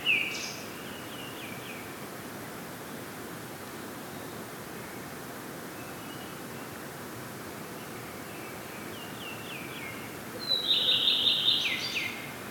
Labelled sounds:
Common Redstart (Phoenicurus phoenicurus)
- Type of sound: song